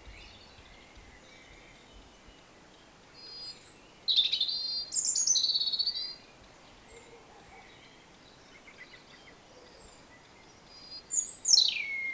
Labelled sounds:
European Robin (Erithacus rubecula)
- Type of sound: song